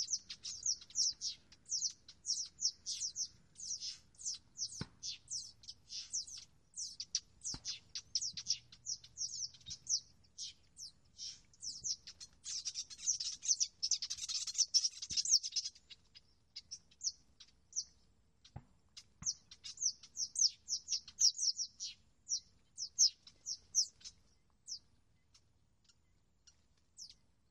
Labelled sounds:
Black-headed Weaver (Ploceus melanocephalus)